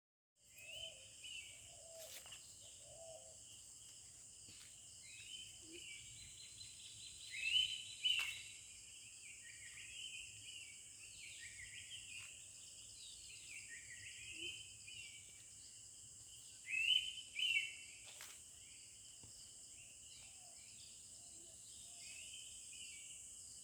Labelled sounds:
Indian Pitta (Pitta brachyura)
- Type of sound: aberrant, call
- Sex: male
- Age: adult
- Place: kota, Bilaspur, Chhattisgarh, India
- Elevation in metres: 330
- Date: 2020-05-13 11:00